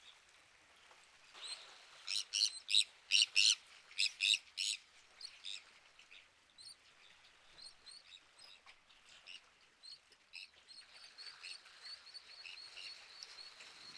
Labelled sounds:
Sandwich Tern (Thalasseus sandvicensis)
- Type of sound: call
- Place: Argolida (near Nafplio), Peloponnese Region, Decentralized Administration of Peloponnese, Western Greece and the Ionian, Greece
- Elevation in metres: 0
- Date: 2024-01-31 08:18